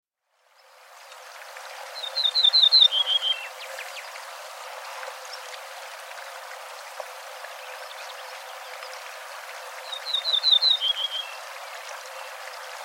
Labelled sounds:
Ortolan Bunting (Emberiza hortulana)
- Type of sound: song
- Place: Spain Near Piornal, Spain
- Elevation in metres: 1300
- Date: 2011-05-02 11:30